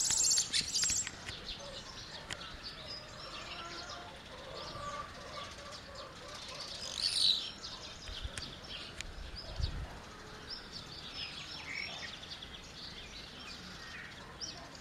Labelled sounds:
Common Starling (Sturnus vulgaris)
- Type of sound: song